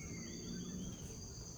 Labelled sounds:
Todd's Sirystes (Sirystes subcanescens)
- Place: Manaus, State of Amazonas, Brazil
- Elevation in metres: 110
- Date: 2020-12-29 06:00